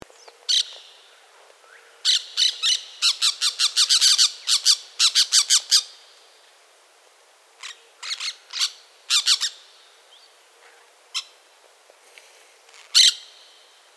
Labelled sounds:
Grey-cheeked Parakeet (Brotogeris pyrrhoptera)
- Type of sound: call
- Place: Jorupe reserve, east of Macará, Loja, Ecuador
- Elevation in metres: 600
- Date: 2007-12-17 09:00
- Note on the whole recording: calls from a medium-sized flock perched in a large tree